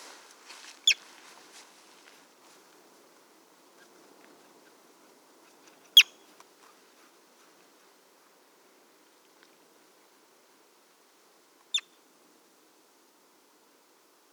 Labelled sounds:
Arctic Tern (Sterna paradisaea)
- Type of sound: call
- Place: Allaikhovsky District, Sakha Republic, Russian Federation
- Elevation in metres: 10
- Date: 2017-07-08 16:00